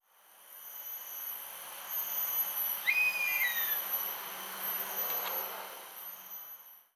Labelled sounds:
Crested Honey Buzzard (Pernis ptilorhynchus)
- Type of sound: call
- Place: Sungei Buloh Wetland Reserve, Singapore
- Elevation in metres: 10
- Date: 2023-12-15 08:30